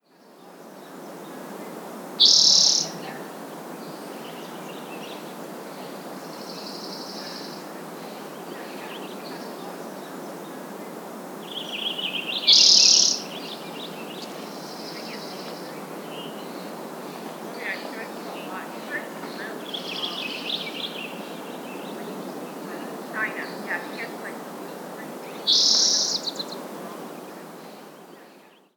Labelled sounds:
Spotted Towhee (Pipilo maculatus)
- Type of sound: song
- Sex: male
- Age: adult
- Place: Cambria, San Luis Obispo County, California, United States
- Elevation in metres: 70
- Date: 2022-06-11 19:15
- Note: (iXY Röde cardioid stereo mic, iphone 5s, Voice Record Pro app)